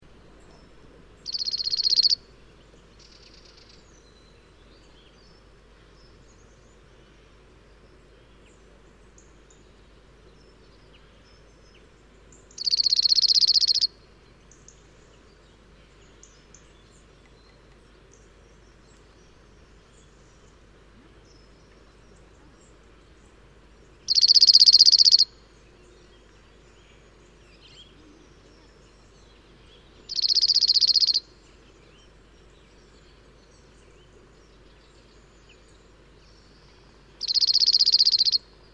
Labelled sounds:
Cirl Bunting (Emberiza cirlus)
- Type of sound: song
- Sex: male
- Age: adult
- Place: Esparreguera, Baix Llobregat, Catalunya, Spain
- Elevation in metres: 240
- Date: 2020-11-07 17:00